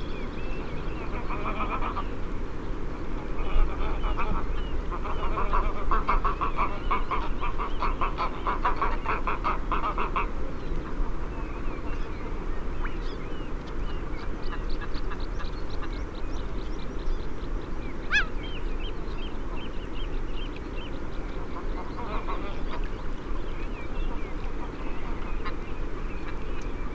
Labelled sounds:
Greylag Goose (Anser anser)
- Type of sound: call